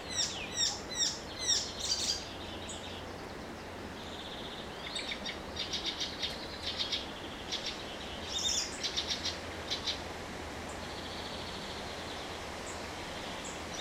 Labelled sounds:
Icterine Warbler (Hippolais icterina)